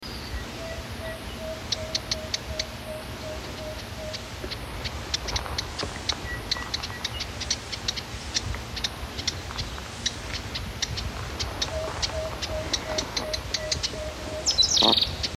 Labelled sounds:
Dusky Sunbird (Cinnyris fuscus)
- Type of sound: call, song, call and song at end
- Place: North Pofadder (6km) on road to Onseepkans(R358), Northern Cape, South Africa
- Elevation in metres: 984
- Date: 2003-09-18